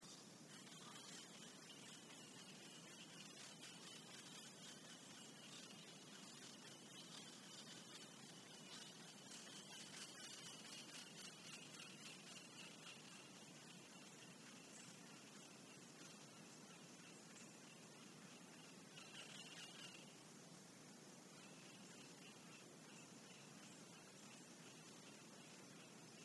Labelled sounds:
Red-cheeked Parrot (Geoffroyus geoffroyi)
- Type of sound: flight call
- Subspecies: cyanicollis
- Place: Morotai, c km3 north of Sidowa, North Maluku, Indonesia
- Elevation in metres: 170
- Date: 2014-09-07 08:47